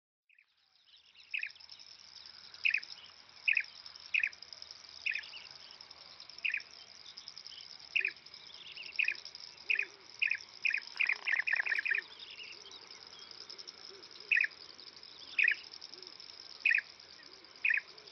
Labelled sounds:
Little Rush Warbler (Bradypterus baboecala)
- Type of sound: song
- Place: Wakkerstroom area, Kwazulu-Natal, South Africa
- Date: 2014-11-05 17:00